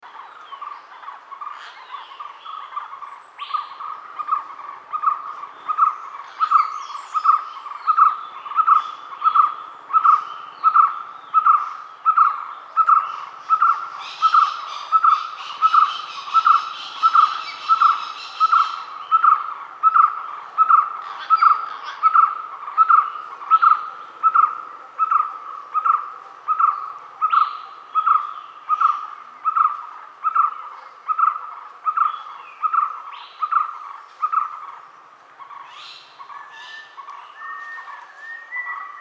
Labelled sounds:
White-cheeked Barbet (Psilopogon viridis)
- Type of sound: song
- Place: Thattekad Bird Sanctuary--Urulanthanni, Idukki County, Kerala, India
- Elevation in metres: 60
- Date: 2016-02-01 17:12